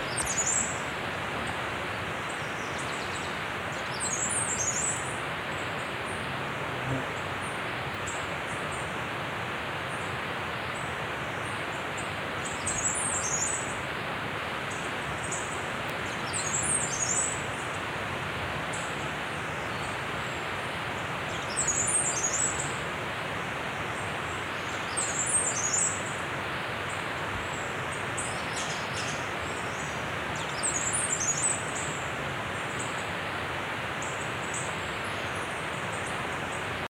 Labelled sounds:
Mountain Wren (Troglodytes solstitialis)
- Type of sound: song